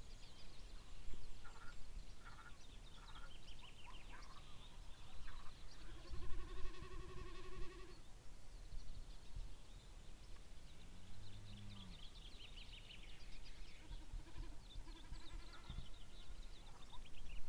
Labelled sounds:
Common Snipe (Gallinago gallinago)